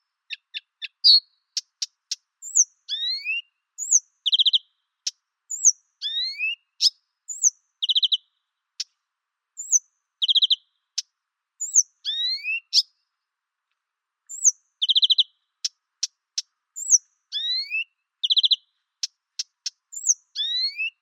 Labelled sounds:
Blyth's Reed Warbler (Acrocephalus dumetorum)
- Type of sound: song